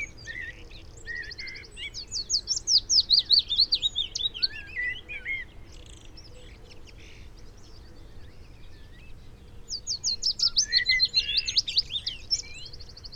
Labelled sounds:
Willow Warbler (Phylloscopus trochilus)
- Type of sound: song